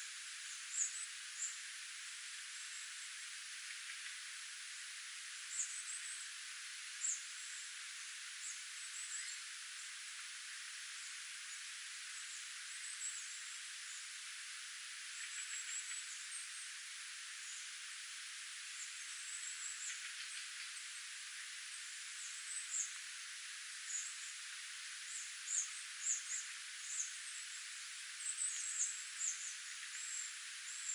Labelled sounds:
Hawfinch (Coccothraustes coccothraustes)
- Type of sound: call